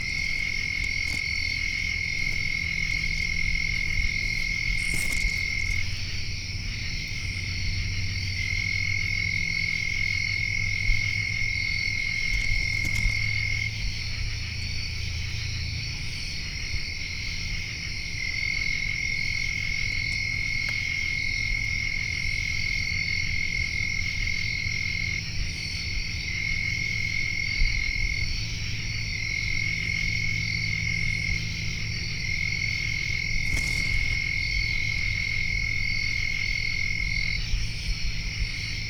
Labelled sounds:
Davis's Tree Cricket (Oecanthus exclamationis)
- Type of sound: calling song